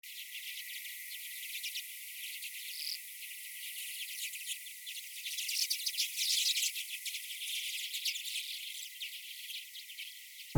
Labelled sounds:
Common Redpoll (Acanthis flammea)
- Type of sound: flight call
- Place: Cheboksary, gorod Cheboksary, Республика Чувашская - Чувашия, Russian Federation
- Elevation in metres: 190
- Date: 2014-03-30 07:00